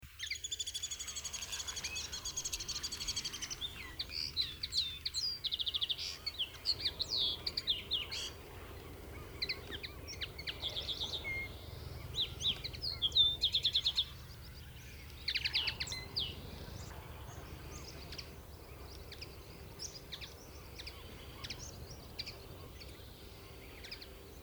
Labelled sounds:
Common Linnet (Linaria cannabina)
- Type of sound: song
- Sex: male
- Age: adult
- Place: Helgøya, Ringsaker, Hedmark, Norway
- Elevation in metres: 280
- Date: 2021-05-08 13:23